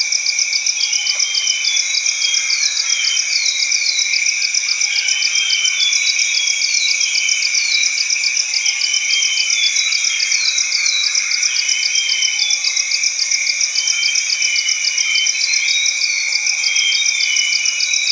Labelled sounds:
Forest Robin (Stiphrornis erythrothorax)
- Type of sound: song